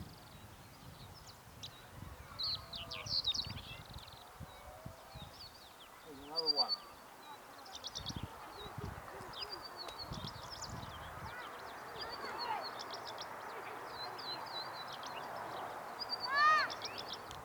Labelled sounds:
Rufous-capped Lark (Calandrella eremica)
- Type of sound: song